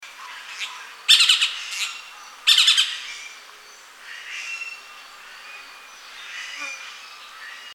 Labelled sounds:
Golden-cheeked Woodpecker (Melanerpes chrysogenys)
- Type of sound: call
- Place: La Bajada, San Blas, Nayarit, Mexico
- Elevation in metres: 280
- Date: 2015-04-08 10:12